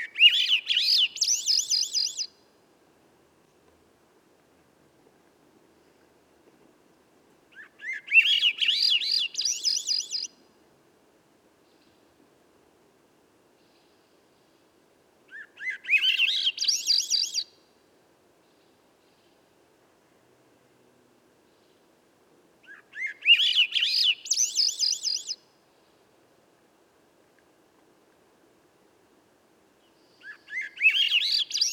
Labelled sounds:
Swainson's Thrush (Catharus ustulatus)
- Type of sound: song